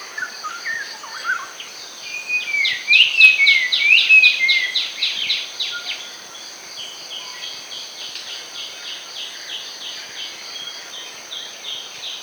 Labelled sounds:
Sooty-capped Babbler (Malacopteron affine)